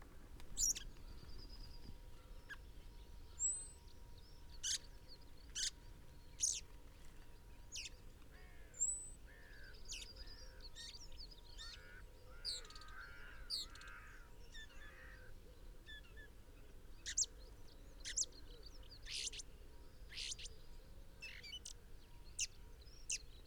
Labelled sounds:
Common Blackbird (Turdus merula)
- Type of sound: song, subsong
- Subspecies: merula
- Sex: male
- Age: adult
- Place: Ryedale District, (near Helperthorpe), North Yorkshire, England, United Kingdom
- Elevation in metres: 80
- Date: 2021-02-21 07:36